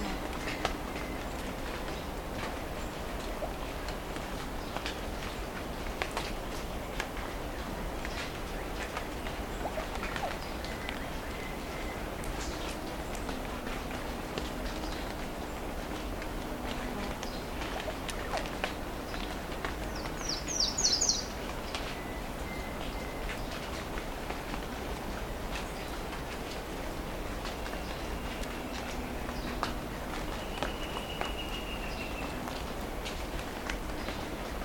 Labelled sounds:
Slate-throated Whitestart (Myioborus miniatus)